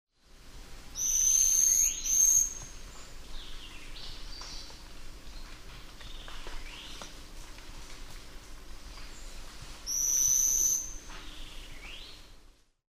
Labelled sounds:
Eye-ringed Flatbill (Rhynchocyclus brevirostris)
- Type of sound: call
- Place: PN Tikal, Petén, Guatemala
- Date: 2024-02-19 11:00